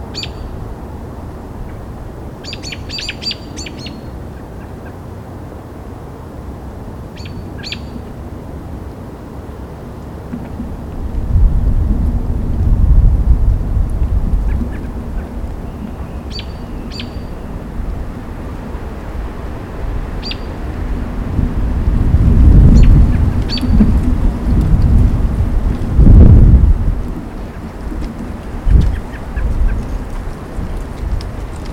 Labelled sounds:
American Robin (Turdus migratorius)
- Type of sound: call